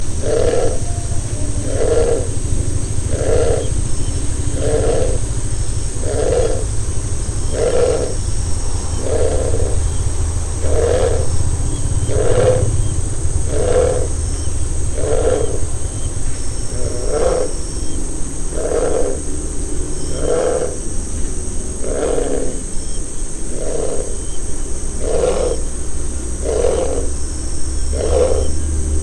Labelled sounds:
Bare-throated Tiger Heron (Tigrisoma mexicanum)
- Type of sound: song
- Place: Ejido Tlacoteno, Minatitlan, Mexico
- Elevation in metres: 30
- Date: 2014-04-16 17:30
- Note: display two bird in a tree, one singing and making dance, kind of voudu dance